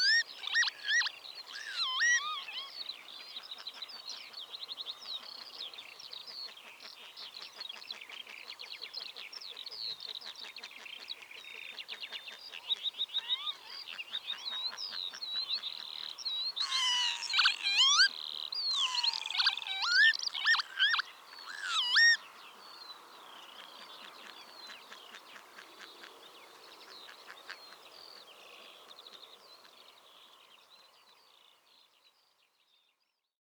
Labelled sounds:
Northern Lapwing (Vanellus vanellus)
- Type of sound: song